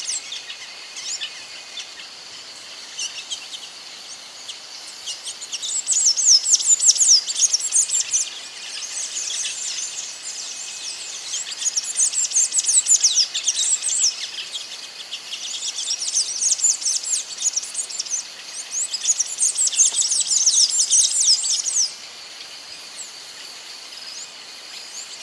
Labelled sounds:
Palm Tanager (Thraupis palmarum)